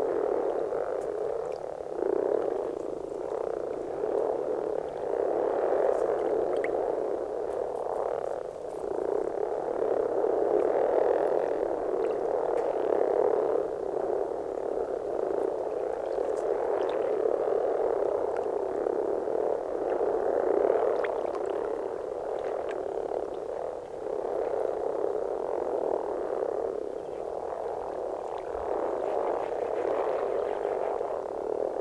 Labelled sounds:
Common Frog (Rana temporaria)
- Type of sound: advertisement call